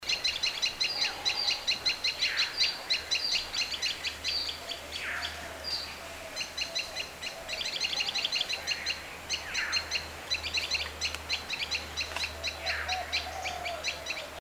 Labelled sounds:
Common Tailorbird (Orthotomus sutorius)
- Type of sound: call
- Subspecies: luteus
- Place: Nameri Eco Camp, Potasali, Assam, India
- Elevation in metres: 100
- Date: 2012-11-27 16:30